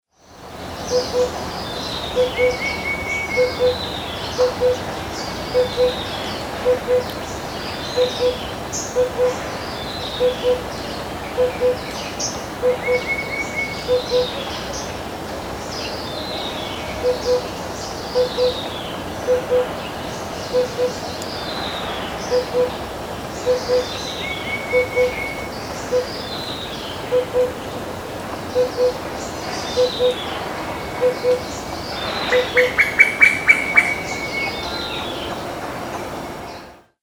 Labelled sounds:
Oriental Cuckoo (Cuculus optatus)
- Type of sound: song
- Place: Fongde Village, Shanshang Township, Tainan County, Taiwan
- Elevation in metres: 50
- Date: 2010-03-27 07:50